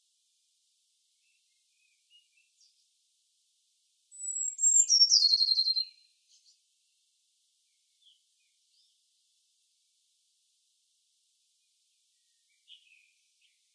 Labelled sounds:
Eurasian Blue Tit (Cyanistes caeruleus)
- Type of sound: song